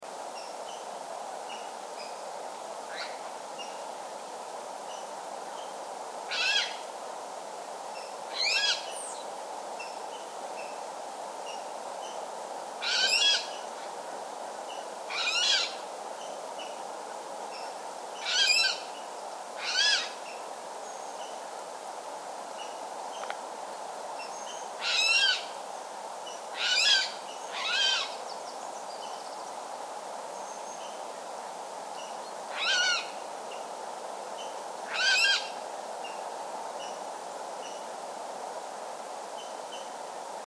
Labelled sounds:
Water Rail (Rallus aquaticus)
- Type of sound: song
- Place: island Schiermonnikoog, Netherlands
- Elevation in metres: 1
- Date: 2010-11-20